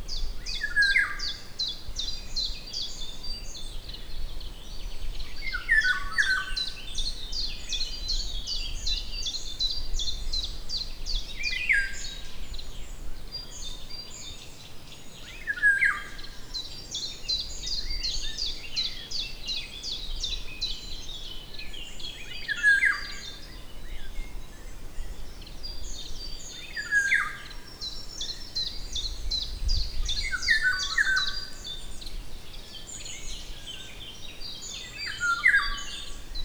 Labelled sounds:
Eurasian Golden Oriole (Oriolus oriolus)
- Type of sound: song
- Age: adult
- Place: Rád, Vác District, Pest County, Hungary
- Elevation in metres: 140
- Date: 2014-05-17 08:00
- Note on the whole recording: Not modified. No exact coordinates